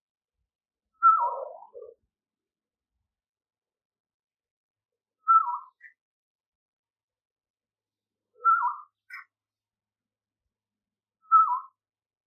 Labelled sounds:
Black-headed Oriole (Oriolus larvatus)
- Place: Greater Plettenberg Bay, South Cape DC, Western Cape, South Africa
- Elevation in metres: 100
- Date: 2020-08-23 11:30